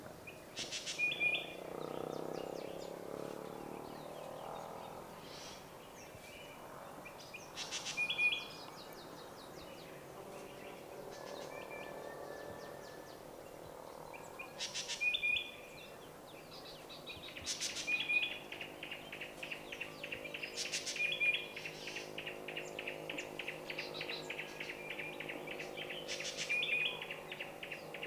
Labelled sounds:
Western Square-tailed Drongo (Dicrurus occidentalis)
- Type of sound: call
- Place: Forêt de Tolo, Guinea
- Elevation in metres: 800
- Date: 2022-11-29 09:30